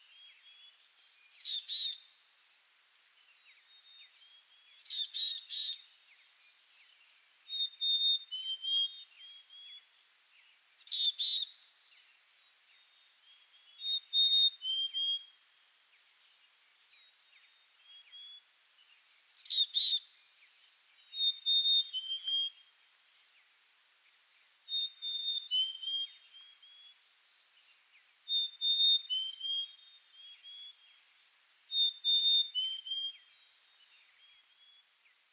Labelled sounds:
Mountain Chickadee (Poecile gambeli)